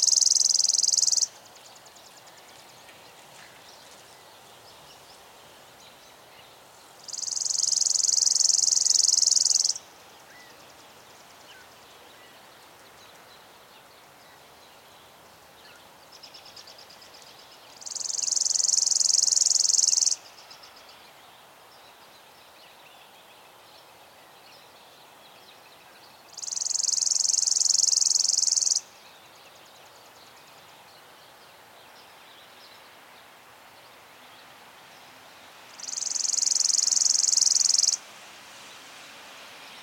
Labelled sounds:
Chipping Sparrow (Spizella passerina)
- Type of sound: song